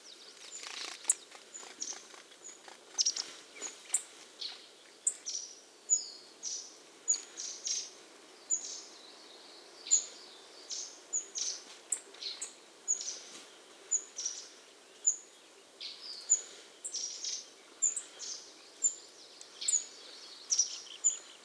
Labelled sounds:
Black-faced Bunting (Emberiza spodocephala)
- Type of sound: flight call
- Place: Kabansky District, Buryatiya Republits, Russian Federation
- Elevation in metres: 460
- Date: 2019-06-23 05:00